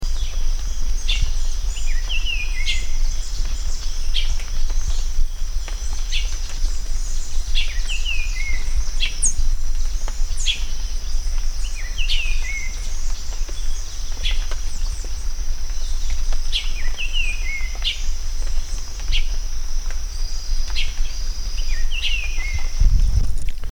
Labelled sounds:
Slate-colored Grosbeak (Saltator grossus)
- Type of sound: song
- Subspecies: saturatus
- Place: Ecuador Lita, Imbabura, Ecuador
- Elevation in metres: 800
- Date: 2003-05-02